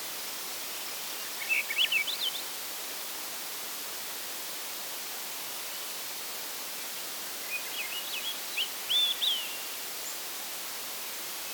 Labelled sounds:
Olive-sided Flycatcher (Contopus cooperi)
- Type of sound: song
- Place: Big Prairie, GNP, Flathead County, Montana, United States
- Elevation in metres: 1100
- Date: 2017-06-16 14:02